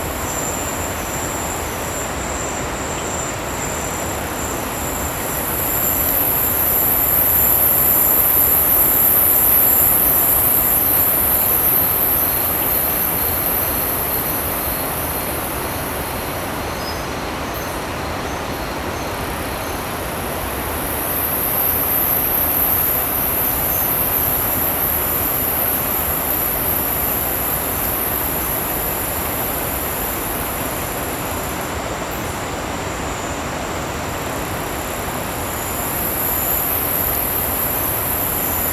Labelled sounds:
Black Tinamou (Tinamus osgoodi)
- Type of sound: song